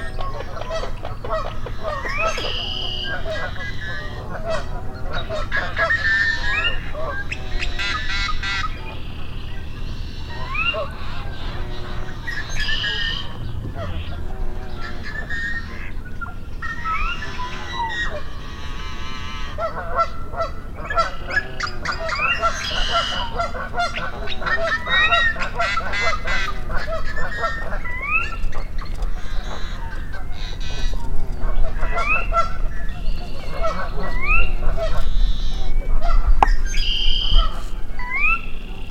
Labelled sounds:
Yellow-headed Blackbird (Xanthocephalus xanthocephalus)
- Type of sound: song